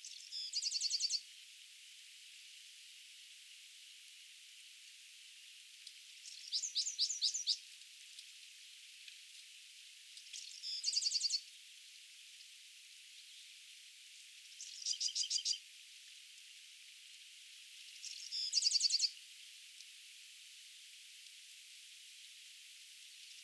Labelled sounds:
Grass Wren (Cistothorus platensis)
- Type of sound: song